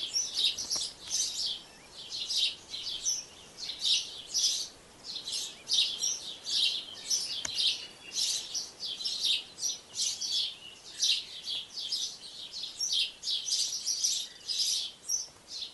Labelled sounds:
House Sparrow (Passer domesticus)